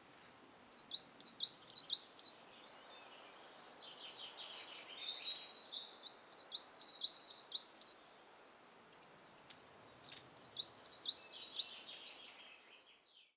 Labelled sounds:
Coal Tit (Periparus ater)
- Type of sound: song